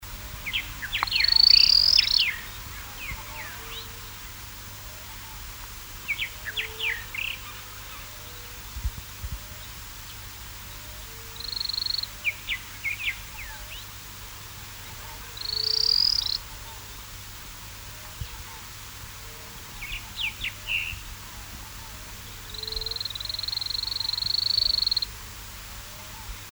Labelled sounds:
Slender-billed Inezia (Inezia tenuirostris)
- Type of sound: song
- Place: Sabana Grande (aprox 20 km al W de la ciudad de Riohacha), Municipio Riohacha, La Guajira, Colombia
- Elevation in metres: 3
- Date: 2000-11-01